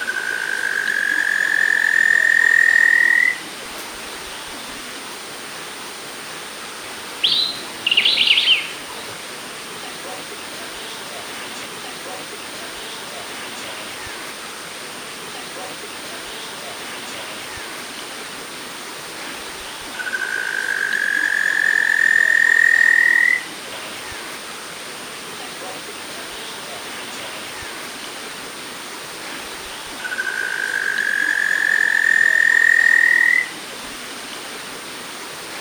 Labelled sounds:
Scaly-throated Honeyguide (Indicator variegatus)
- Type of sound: call